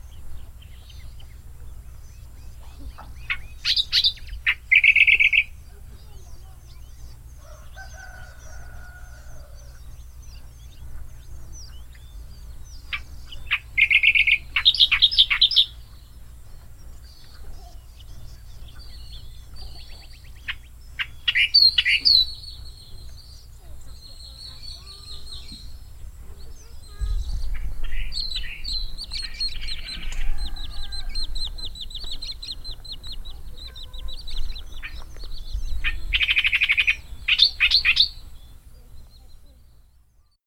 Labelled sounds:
Australian Reed Warbler (Acrocephalus australis)
- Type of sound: song